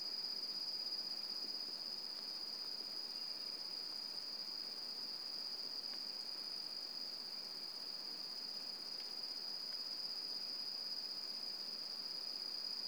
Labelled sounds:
Gymnogryllus leucostictus
- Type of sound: calling song